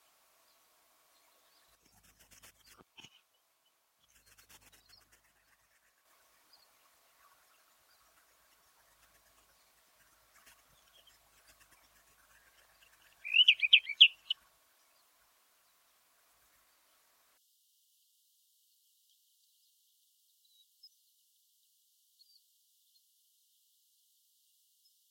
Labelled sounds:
Desert Whitethroat (Curruca minula)
- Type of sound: song